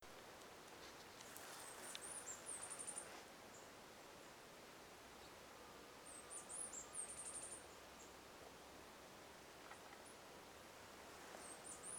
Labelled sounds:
Chestnut-capped Brushfinch (Arremon brunneinucha)
- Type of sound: song
- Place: Reserva La Guapante, Colombia
- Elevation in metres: 2200
- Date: 2017-10-23 11:00